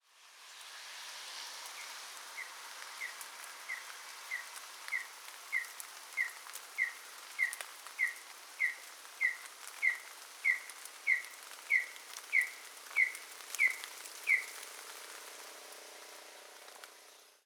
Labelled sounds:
Chestnut-headed Partridge (Arborophila cambodiana)
- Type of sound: song
- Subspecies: cambodiana
- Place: Bokor National Park, road up to top, Kampot Province, Cambodia
- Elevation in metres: 750
- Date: 2022-10-01 10:00
- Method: in the hand